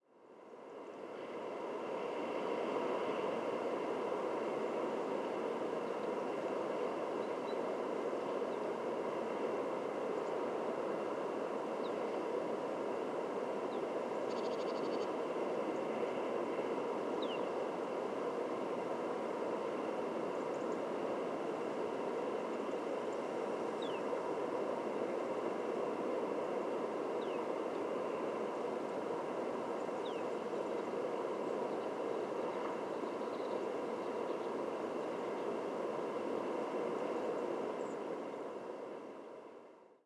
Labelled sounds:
Snow Bunting (Plectrophenax nivalis)
- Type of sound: call, flight call
- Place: Landsort, Nynäshamn Municipality, Stockholms län, Sweden
- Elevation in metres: 10
- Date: 2023-10-31 08:00